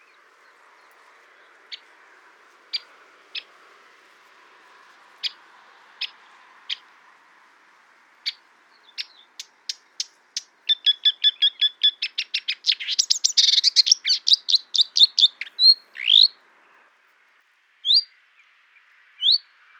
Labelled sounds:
Marsh Warbler (Acrocephalus palustris)
- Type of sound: song